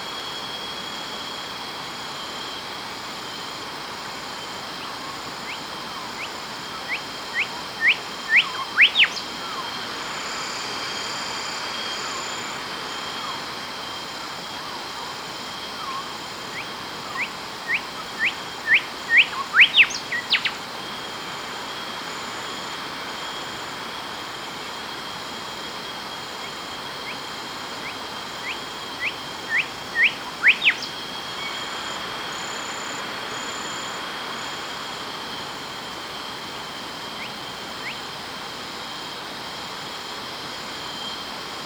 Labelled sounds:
Golden-backed Whistler (Pachycephala aurea)